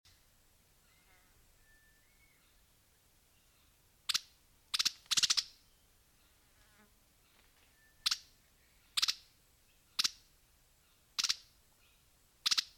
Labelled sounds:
White-chinned Woodcreeper (Dendrocincla merula)